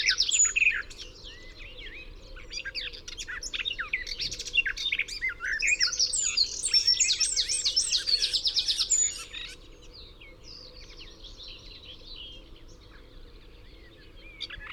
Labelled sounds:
Garden Warbler (Sylvia borin)
- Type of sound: song
- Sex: male
- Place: Ryedale District (near Helperthorpe), North Yorkshire, England, United Kingdom
- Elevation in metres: 80
- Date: 2010-05-22 06:16
- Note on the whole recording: Garden warbler song ... not filtered ... parabolic ... bird scarers